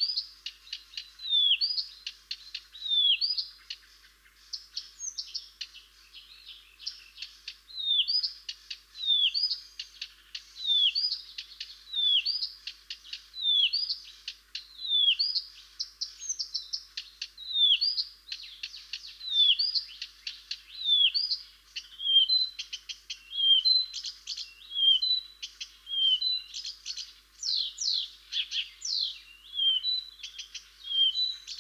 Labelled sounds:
Blyth's Reed Warbler (Acrocephalus dumetorum)
- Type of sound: song